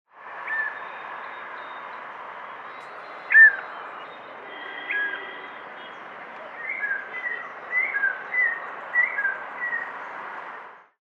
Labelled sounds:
Palani Laughingthrush (Montecincla fairbanki)
- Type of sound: call
- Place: Munnar, Idukki County, Kerala, India
- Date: 2017-04-15 17:45